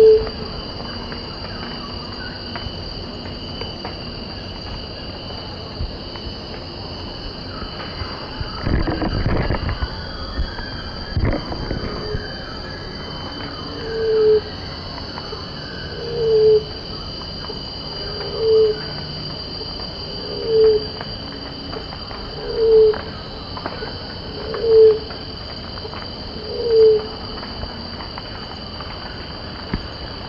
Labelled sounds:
Common Emerald Dove (Chalcophaps indica)
- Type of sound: song